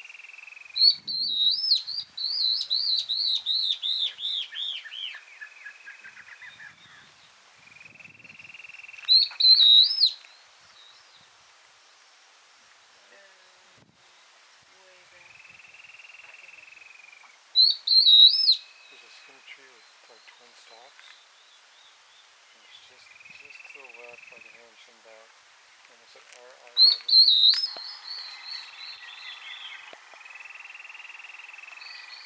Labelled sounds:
Stripe-backed Antbird (Myrmorchilus strigilatus)
- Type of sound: call